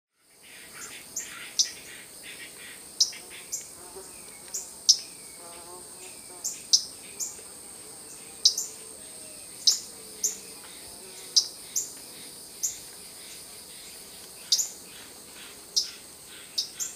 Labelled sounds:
Louisiana Waterthrush (Parkesia motacilla)
- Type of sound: call
- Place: River Lakes Conservation Area near Viera, Brevard Co, Florida, United States
- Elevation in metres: 0
- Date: 2016-07-31 10:17